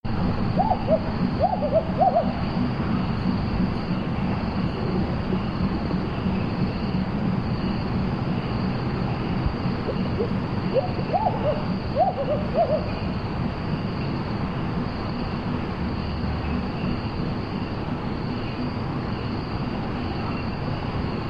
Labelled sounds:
African Wood Owl (Strix woodfordii)
- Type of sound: call
- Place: Bushbuckridge (near Marongwana), Ehlanzeni, Mpumalanga, South Africa
- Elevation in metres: 600
- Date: 2015-12-20 04:30